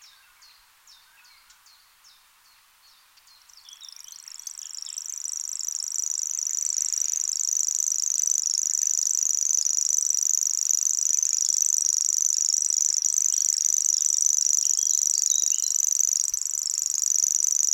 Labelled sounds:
Common Grasshopper Warbler (Locustella naevia)
- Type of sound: song